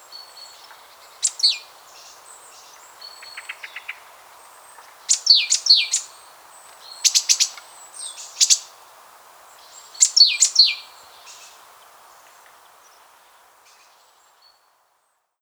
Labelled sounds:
Great Tit (Parus major)
- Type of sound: song